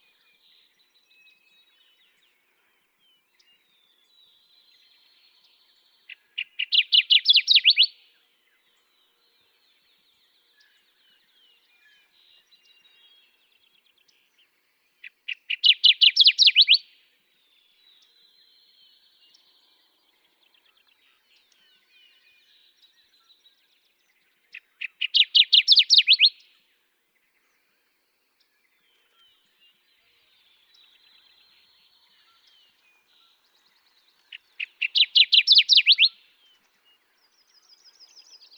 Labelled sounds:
Kirtland's Warbler (Setophaga kirtlandii)
- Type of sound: song